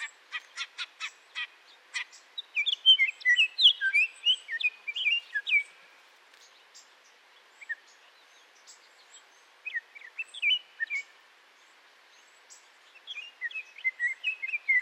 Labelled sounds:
Scott's Oriole (Icterus parisorum)
- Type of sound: subsong